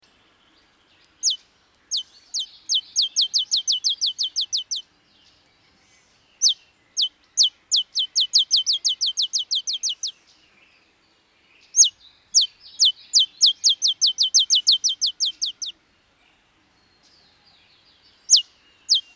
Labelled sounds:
Olive Sparrow (Arremonops rufivirgatus)
- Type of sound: song
- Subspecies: sumichrasti
- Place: Zipolite, Oaxaca, Mexico
- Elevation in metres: 40
- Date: 2013-04-06 07:30
- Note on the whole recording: song in response to playback from one of a pair of birds moving at mid-level through dense thorn scrub